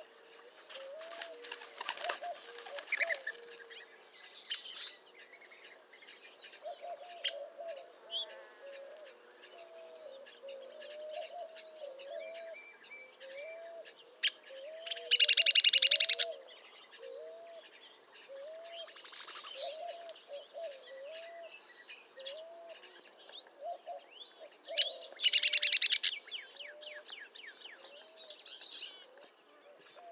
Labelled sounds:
Ladder-backed Woodpecker (Dryobates scalaris)
- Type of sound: call